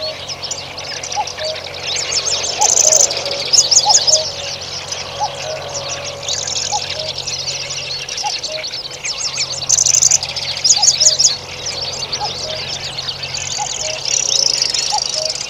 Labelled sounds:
Pallas's Grasshopper Warbler (Helopsaltes certhiola)